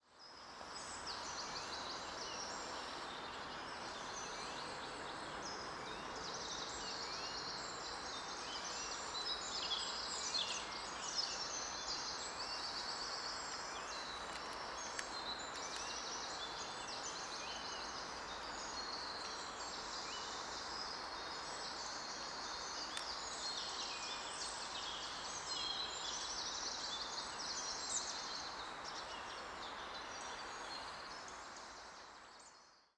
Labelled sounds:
Eurasian Bullfinch (Pyrrhula pyrrhula)
- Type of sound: begging call, call, fledgling call
- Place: Arrondissement Brussel-Hoofdstad (near Uccle), Brussels, Belgium
- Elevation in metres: 130
- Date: 2022-06-17 08:25